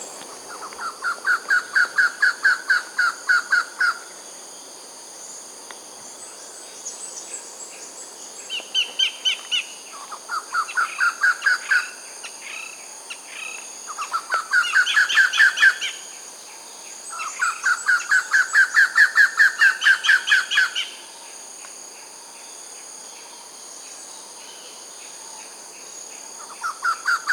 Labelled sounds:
White-crested Laughingthrush (Garrulax leucolophus)
- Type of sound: song
- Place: Bukit Brown Cemetery, Singapore
- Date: 2022-01-15 08:35